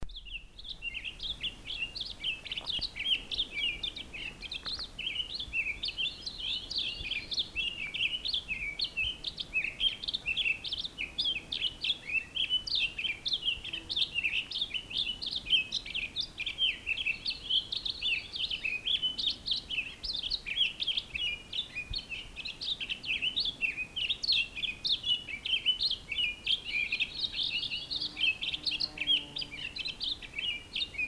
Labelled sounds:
Townsend's Solitaire (Myadestes townsendi)
- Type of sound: song
- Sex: male
- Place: Zortman, Blaine County, Montana, United States
- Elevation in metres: 1400
- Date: 2016-05-05 11:28